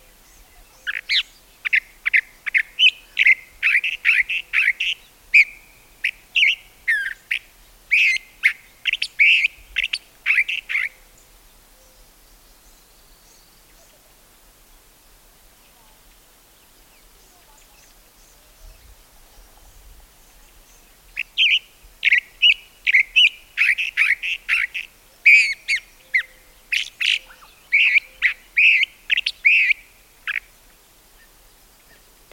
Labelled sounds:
California Thrasher (Toxostoma redivivum)
- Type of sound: song